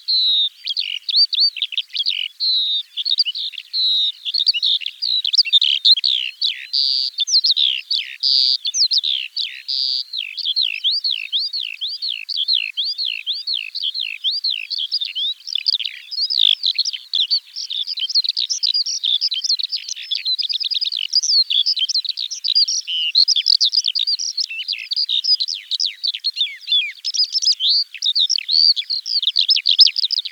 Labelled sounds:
Eurasian Skylark (Alauda arvensis)
- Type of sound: song